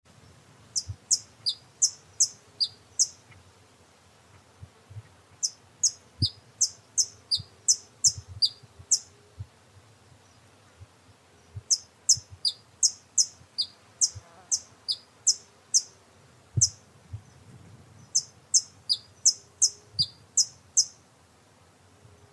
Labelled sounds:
White-vented Violetear (Colibri serrirostris)
- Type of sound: song
- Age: adult
- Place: Patrocínio, Minas Gerais State, Brazil
- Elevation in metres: 950
- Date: 2022-06-16 14:30